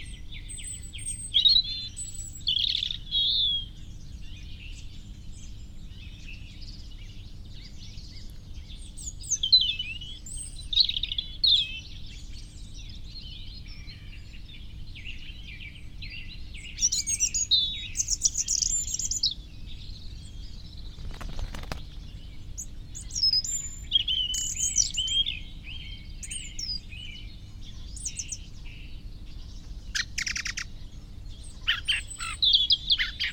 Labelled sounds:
European Robin (Erithacus rubecula)
- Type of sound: song